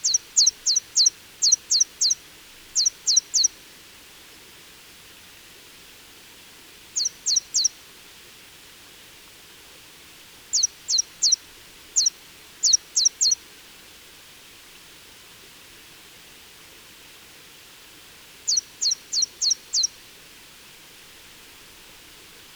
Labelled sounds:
Water Pipit (Anthus spinoletta)